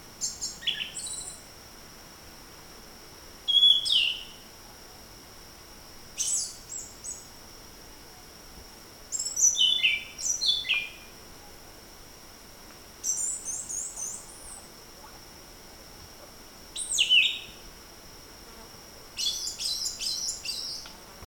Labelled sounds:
Pale-eyed Thrush (Turdus leucops)
- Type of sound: song